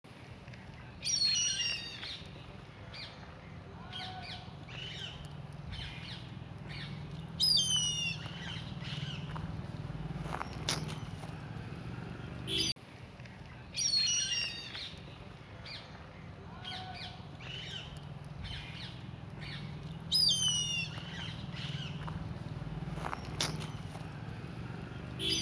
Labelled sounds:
Indian Grey Hornbill (Ocyceros birostris)
- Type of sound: alarm call, call
- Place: Bhusawal, Jalgaon, Maharashtra, India
- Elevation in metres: 220
- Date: 2019-02-05